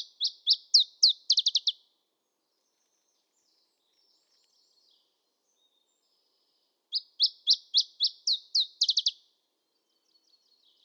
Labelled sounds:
Iberian Chiffchaff (Phylloscopus ibericus)
- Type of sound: song